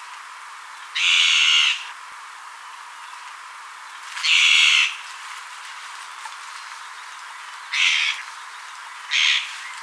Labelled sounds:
Collared Treepie (Dendrocitta frontalis)
- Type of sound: call
- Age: adult
- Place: Tinsukia (near Digboi), Upper Assam Division, Assam, India
- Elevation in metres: 190
- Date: 2024-02-10 07:00